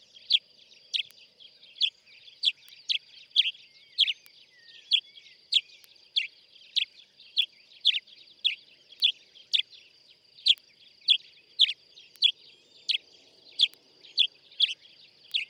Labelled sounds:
Southern Grey-headed Sparrow (Passer diffusus)